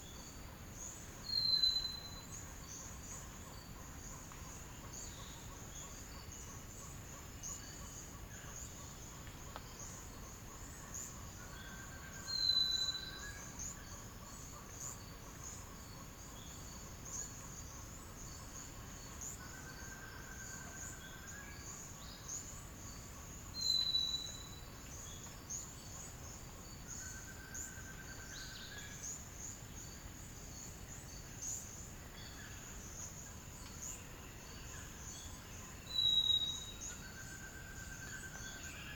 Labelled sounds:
Southern Nightingale-Wren (Microcerculus marginatus)
- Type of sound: call
- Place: Parque Nacional San Lorenzo, Colón, Panamá, Panama
- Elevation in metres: 140
- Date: 2021-07-01 07:00